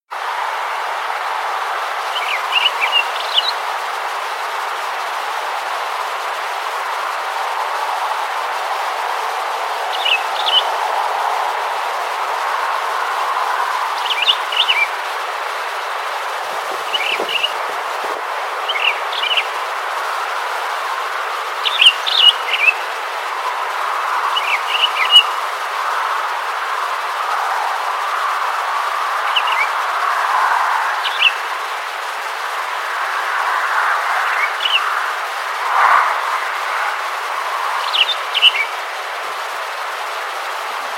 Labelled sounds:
Townsend's Solitaire (Myadestes townsendi)
- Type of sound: song
- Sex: male
- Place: Phoenix Park Wash near Hwy. 277, Sitgreaves National Forest, Navajo County, Arizona, United States
- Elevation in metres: 1900
- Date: 2015-10-09 09:30
- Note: Amplification, low and high pass filters used in Audacity. Habitat ponderosa pine (Pinus ponderosa), a few juniper species (Juniperus spp.), pinyon pine (Pinus edulis), and narrowleaf cottonwood (Populus angustifolia)